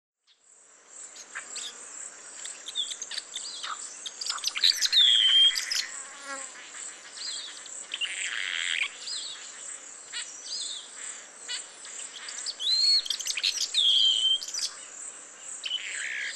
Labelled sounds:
Thick-billed Weaver (Amblyospiza albifrons)